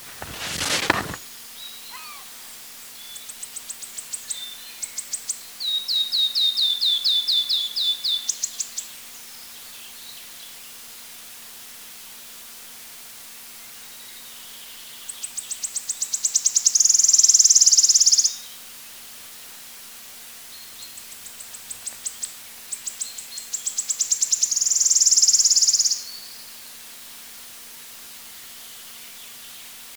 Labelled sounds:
Wood Warbler (Phylloscopus sibilatrix)
- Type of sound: alternate song and song